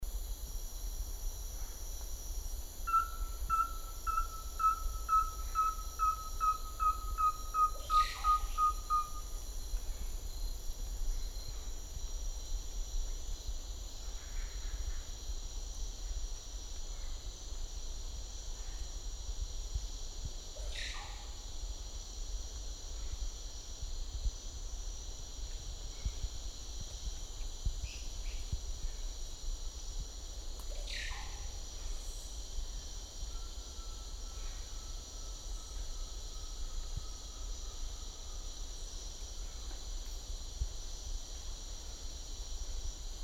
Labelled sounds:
Rusty-belted Tapaculo (Liosceles thoracicus)
- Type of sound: song
- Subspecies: dugandi
- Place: Nuevo Mundo, Resguardo Indígena Jardín de la Sierra, Orito, Putumayo, Colombia
- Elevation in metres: 710
- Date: 2016-05-21 10:00